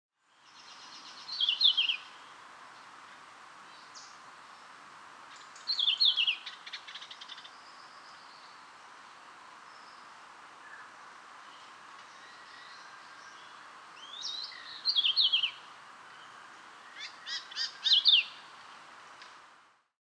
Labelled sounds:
Golden-fronted Greenlet (Pachysylvia aurantiifrons)
- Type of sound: call, song
- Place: Metropolitan Park, Panama city, Panama
- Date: 2015-03-08 08:00
- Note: ID certainty 80%. Or Lesser Greenlet?